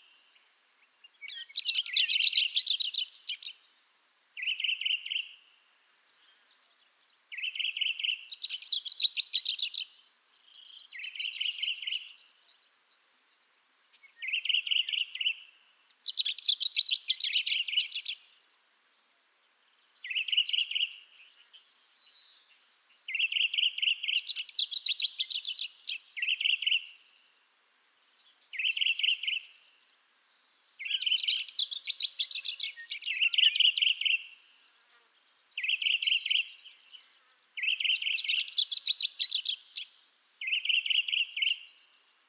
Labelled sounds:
Crissal Thrasher (Toxostoma crissale)
- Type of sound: call